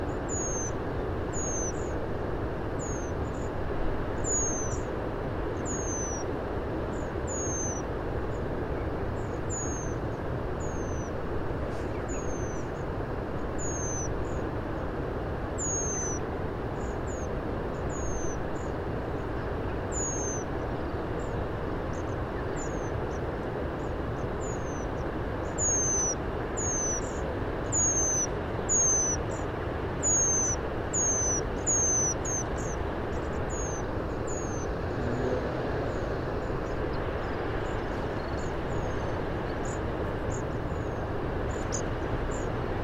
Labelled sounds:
White-browed Tit-warbler (Leptopoecile sophiae)
- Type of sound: call, song
- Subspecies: sophiae
- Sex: female, male
- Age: adult, juvenile
- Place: India
- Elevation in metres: 3800
- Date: 2023-08-12 09:30